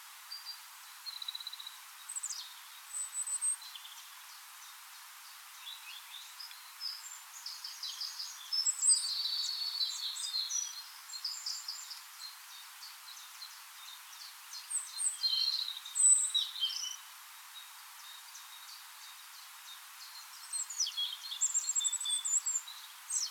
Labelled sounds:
European Robin (Erithacus rubecula)
- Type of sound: song